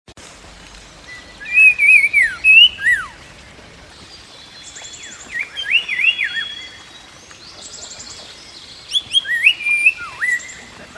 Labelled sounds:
Sikkim Wedge-billed Babbler (Stachyris humei)
- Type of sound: song
- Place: Yongkola Highway at 1900m, Bhutan
- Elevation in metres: 1900
- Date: 2020-04-27 07:00
- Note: Beautifully seen a pair